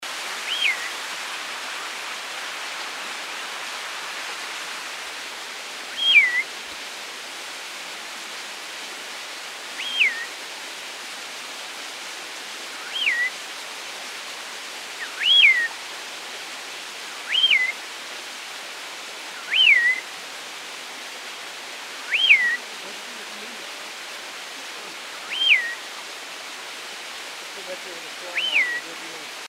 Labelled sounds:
Chestnut-crowned Laughingthrush (Trochalopteron erythrocephalum)
- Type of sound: song
- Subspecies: nigrimentum
- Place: Paro, Bhutan
- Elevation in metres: 2400
- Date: 2012-11-02 03:30
- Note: Bird singing from a small creek gulley